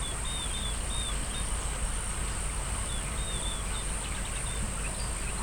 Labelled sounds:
Buff-bellied Mannikin (Lonchura melaena)
- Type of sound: call, flight call
- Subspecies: melaena
- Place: Numundo, West New Britain Province, Papua New Guinea
- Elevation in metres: 10
- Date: 2015-04-15 11:00
- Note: Several munias occupying tall grass feeding on aristae in cattle farm area amidst oil palm plantation